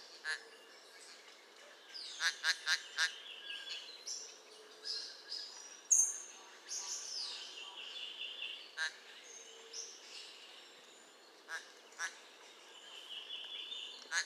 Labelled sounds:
Masked Tityra (Tityra semifasciata)
- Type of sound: call